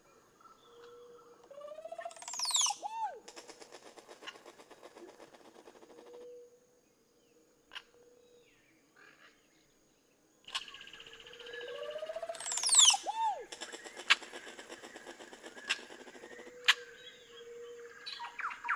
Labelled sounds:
Crested Oropendola (Psarocolius decumanus)